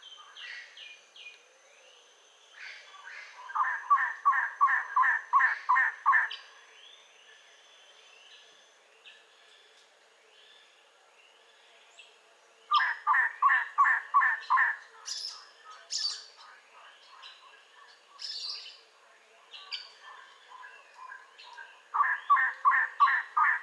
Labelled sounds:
Elegant Trogon (Trogon elegans)
- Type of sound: song